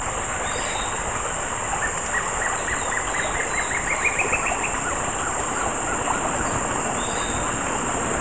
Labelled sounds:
Black-crested Antshrike (Sakesphorus canadensis)
- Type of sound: song
- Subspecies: intermedius
- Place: Lower Rio Caura area, Bolivar, Venezuela
- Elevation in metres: 50
- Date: 1997-03-24 16:00
- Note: ID certainty 100%. (Archiv. tape 57 side A track 18 seq. A)